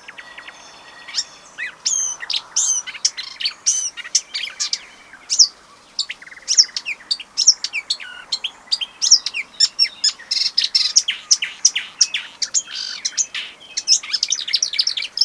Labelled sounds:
Marsh Warbler (Acrocephalus palustris)
- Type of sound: song